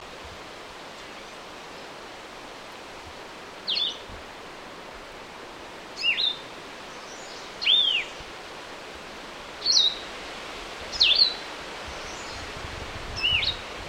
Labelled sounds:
Blue-headed Vireo (Vireo solitarius)
- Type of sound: song
- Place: Katahdin Woods & Waters National Monument, Swift Brook Road, Penobscot County, Maine, United States
- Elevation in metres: 200
- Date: 2017-06-14 08:30